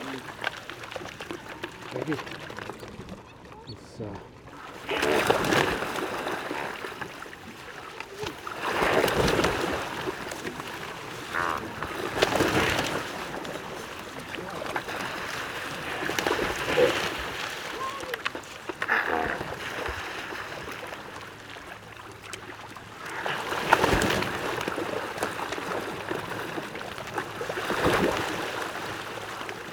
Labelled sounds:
Great White Pelican (Pelecanus onocrotalus)
- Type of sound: call